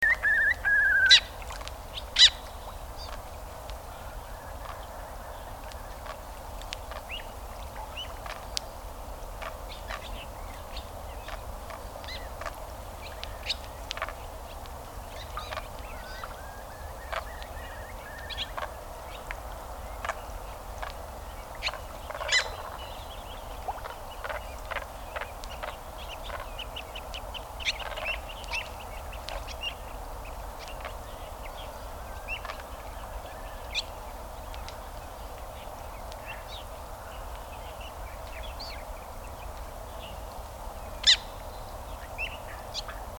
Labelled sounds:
Saunders's Gull (Chroicocephalus saundersi)
- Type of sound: flight call
- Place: Maipo, Hong Kong, China
- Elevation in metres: 0
- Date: 2012-03-12
- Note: first year flying and calling